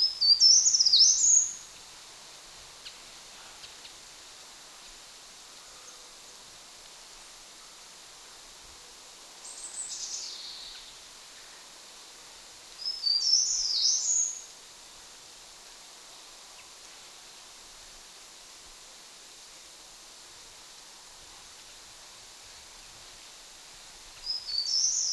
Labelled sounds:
Short-toed Treecreeper (Certhia brachydactyla)
- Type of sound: song